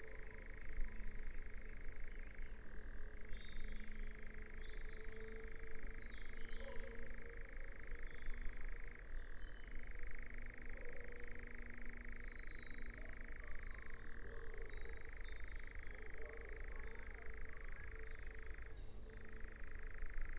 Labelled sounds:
European Nightjar (Caprimulgus europaeus)
- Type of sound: song